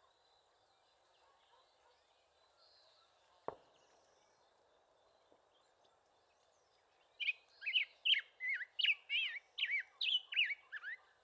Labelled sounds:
Black-headed Grosbeak (Pheucticus melanocephalus)
- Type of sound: song